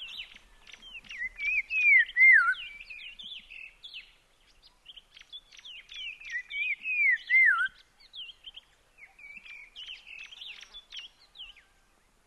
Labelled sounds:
Black-crowned Tchagra (Tchagra senegalus)
- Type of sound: song